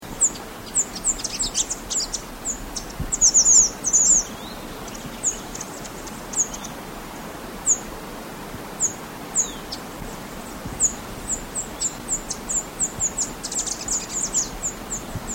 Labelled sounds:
Chestnut-vented Conebill (Conirostrum speciosum)
- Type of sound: call
- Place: Río Boopi ca. 11 km up-river of Chamaca, La Paz, Bolivia
- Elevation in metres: 850
- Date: 1999-05-09 10:55
- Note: A pair in roadside shrubbery. At 950 m. Scores for series of calls after 3s